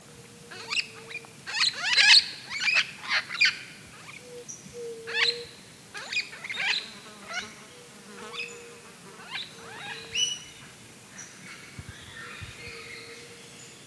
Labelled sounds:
Lilac-crowned Amazon (Amazona finschi)
- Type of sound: call
- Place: Playa de Oro Road, Colima, Mexico
- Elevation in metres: 0
- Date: 2002-03-28 08:00
- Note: ID certainty 100%. (Archiv. tape 143 side A track 31 seq. A)